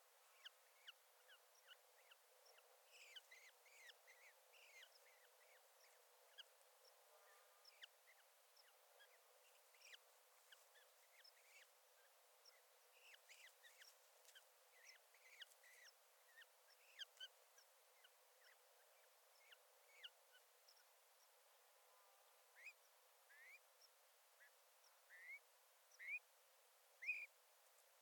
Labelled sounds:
Eurasian Dotterel (Charadrius morinellus)
- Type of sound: alarm call
- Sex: male
- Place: Femundsmarka, Norway
- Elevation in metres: 1000
- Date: 2014-07-02 09:28
- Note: Calls from a male moving around on the ground with hanging wing, pretending to be injured. Female and chicks were nearby. The female was recorded in XC205527. Wind noise filtered